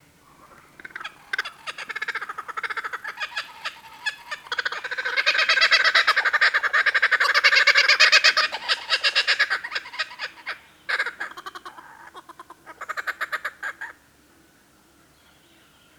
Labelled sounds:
Laughing Kookaburra (Dacelo novaeguineae)
- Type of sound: song
- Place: Mareeba Wetland Reserve, Queensland, Australia
- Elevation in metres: 400
- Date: 2009-09-08 05:30